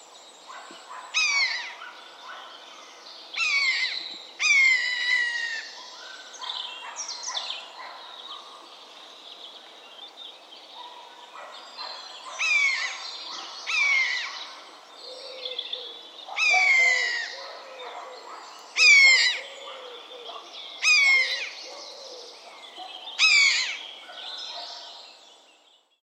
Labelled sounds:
Common Buzzard (Buteo buteo)
- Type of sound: call